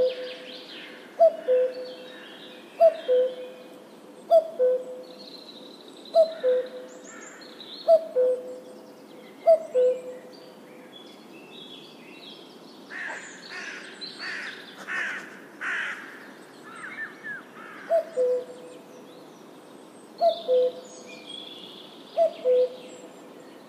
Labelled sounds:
Common Cuckoo (Cuculus canorus)